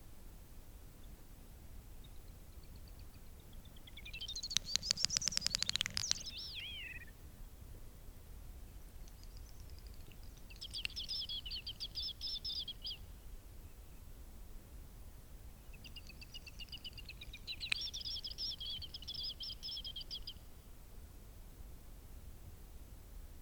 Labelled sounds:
Great Snipe (Gallinago media)
- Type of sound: song